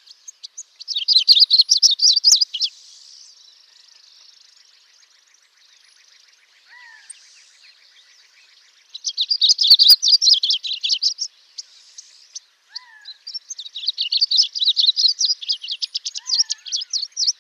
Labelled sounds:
Audubon's Warbler (Setophaga auduboni)